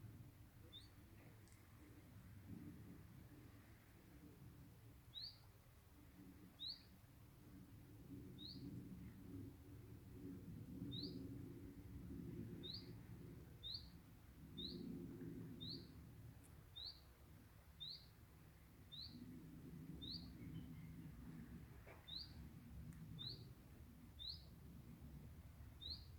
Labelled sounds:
Common Chiffchaff (Phylloscopus collybita)
- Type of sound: call